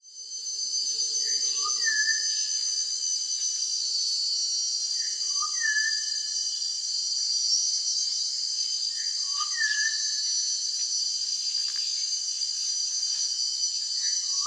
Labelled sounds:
Dark-throated Oriole (Oriolus xanthonotus)
- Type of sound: song
- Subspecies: xanthonotus
- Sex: male
- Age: adult
- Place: Johor, Panti Forest Reserve, Bunker Trail, Malaysia
- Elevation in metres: 10
- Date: 2024-03-16 10:30